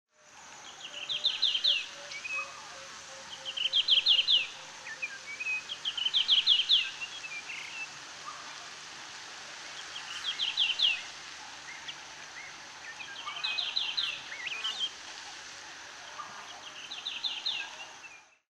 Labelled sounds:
Red-capped Crombec (Sylvietta ruficapilla)
- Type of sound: song
- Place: Jellis' Farm (Lazy J Ranch), Lusaka, Zambia
- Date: 2016-09-24 09:00